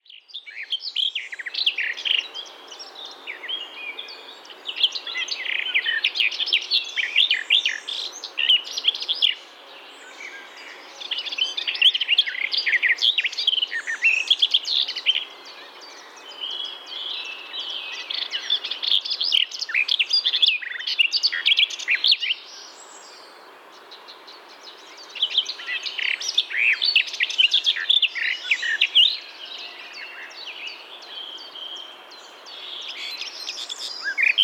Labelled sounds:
Garden Warbler (Sylvia borin)
- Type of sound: song
- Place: Boningen, Olten, Solothurn, Switzerland
- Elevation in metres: 420
- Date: 2017-06-15 05:48